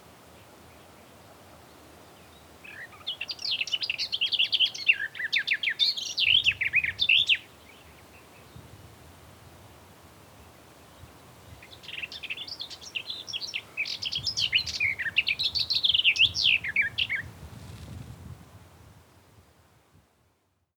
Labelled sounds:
Garden Warbler (Sylvia borin)
- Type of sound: song